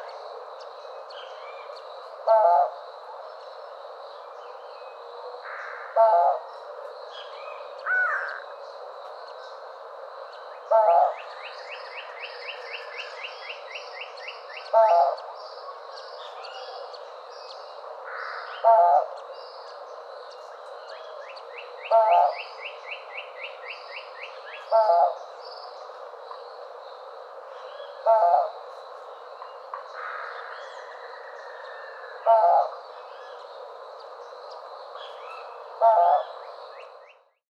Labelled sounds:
Turquoise-browed Motmot (Eumomota superciliosa)
- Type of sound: call